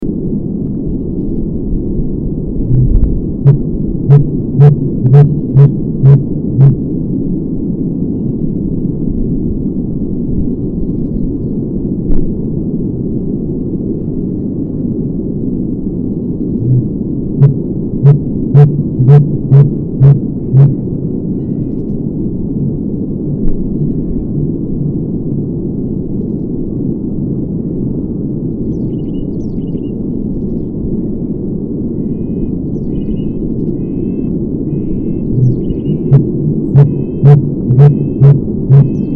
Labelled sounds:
Sooty Grouse (Dendragapus fuliginosus)
- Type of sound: song
- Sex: male
- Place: Yosemite NP--Glacier Point Four Mile Trail, Mariposa County, California, United States
- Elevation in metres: 2200
- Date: 2015-05-19 11:45
- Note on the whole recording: Near the top of a tall pine on a steep slope, difficult to spot and not easy to record (or hear on this track!)